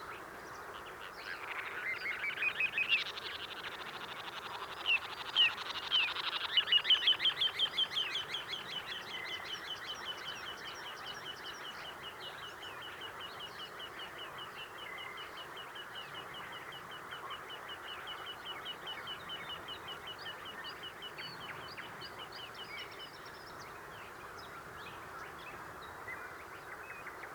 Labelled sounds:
Little Ringed Plover (Charadrius dubius)